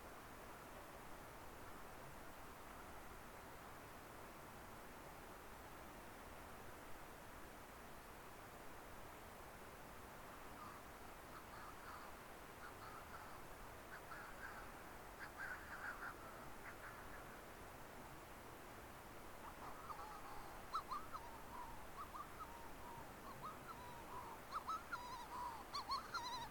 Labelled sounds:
Manx Shearwater (Puffinus puffinus)
- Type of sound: song